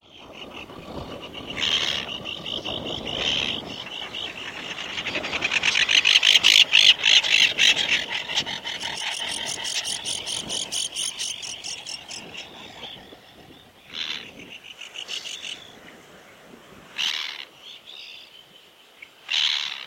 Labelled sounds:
Least Auklet (Aethia pusilla)
- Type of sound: call
- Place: St. Paul Island, Alaska, United States
- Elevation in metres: 2
- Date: 2012-06-20 15:05
- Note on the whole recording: At breeding colony. Video available at link